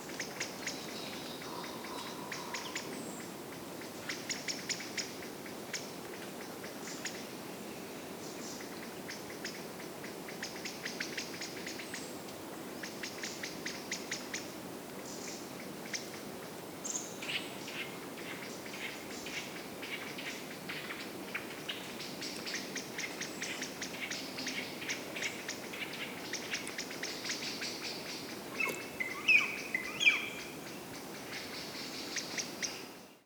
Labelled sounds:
Common Blackbird (Turdus merula)
- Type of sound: call